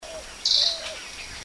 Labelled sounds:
Little Pied Flycatcher (Ficedula westermanni)
- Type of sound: call
- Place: Tea plantation, Golaghat, Assam, India
- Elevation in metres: 80
- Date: 2012-11-25 16:30